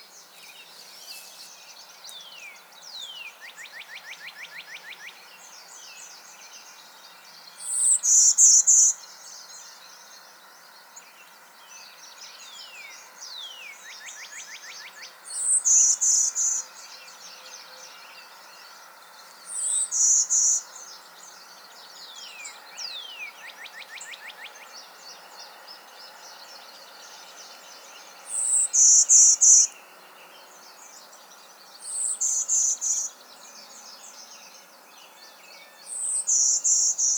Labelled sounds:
Golden-winged Warbler (Vermivora chrysoptera)
- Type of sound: song